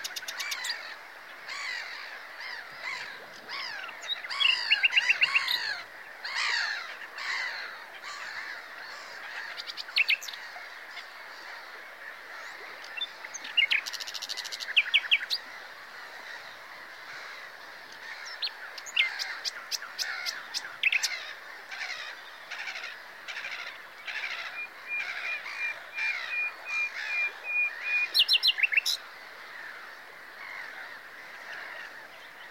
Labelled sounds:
Common Nightingale (Luscinia megarhynchos)
- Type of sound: song